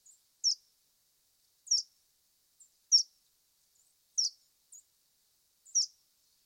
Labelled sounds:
Verdin (Auriparus flaviceps)
- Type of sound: call
- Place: Mesa, Maricopa County, Arizona, United States
- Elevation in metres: 600
- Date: 2015-04-20 06:18
- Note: Recorded with Sennheiser ME64 /K6 and Olympus LS-14. Retained Frequency 4000 to 20000 Hz